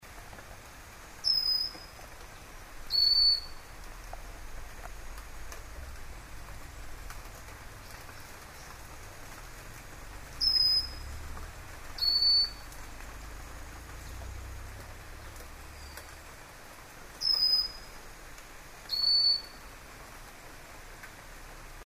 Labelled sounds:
Pygmy Cupwing (Pnoepyga pusilla)
- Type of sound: song
- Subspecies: harterti
- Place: Fraser's Hill, Pahang, Malaysia
- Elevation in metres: 1180
- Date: 2011-09-10 06:55